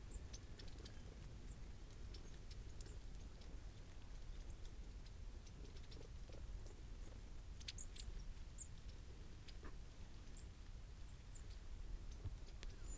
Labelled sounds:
Long-tailed Tit (Aegithalos caudatus)
- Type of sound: call